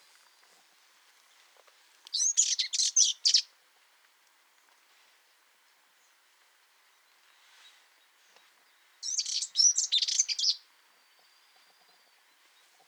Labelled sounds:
Moltoni's Warbler (Curruca subalpina)
- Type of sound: song
- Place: Ersa, Haute-Corse, Corsica, France
- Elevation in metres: 0
- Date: 2019-04-15 07:00